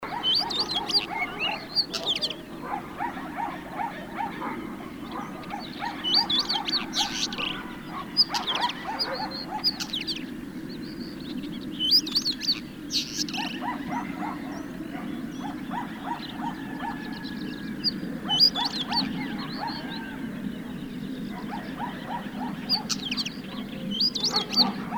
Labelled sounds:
Northern Wheatear (Oenanthe oenanthe)
- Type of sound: song
- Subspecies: oenanthe
- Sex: male
- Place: Ozorków, Polska, Poland
- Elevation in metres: 150
- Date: 2010-04-04 11:00